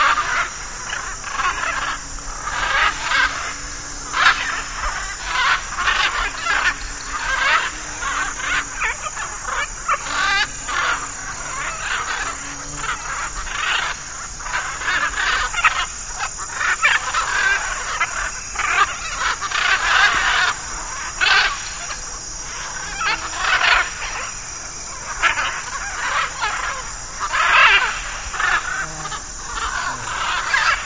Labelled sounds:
Blue-and-yellow Macaw (Ara ararauna)
- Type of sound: flight call